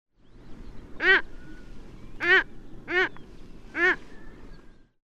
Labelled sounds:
Pallas's Gull (Ichthyaetus ichthyaetus)
- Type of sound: call
- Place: Maishukur, Kazakhstan
- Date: 2023-05-28 07:00